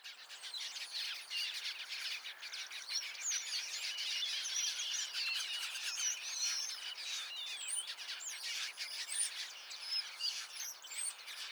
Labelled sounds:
Red-billed Quelea (Quelea quelea)
- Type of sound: call
- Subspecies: quelea
- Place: Technopôle, Dakar, Senegal
- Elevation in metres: 0
- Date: 2017-04-23 09:15